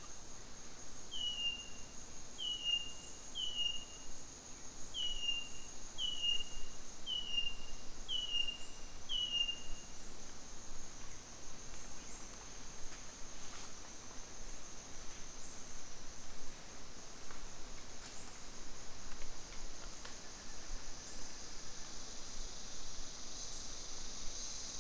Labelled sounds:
Speckled Mourner (Laniocera rufescens)
- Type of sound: song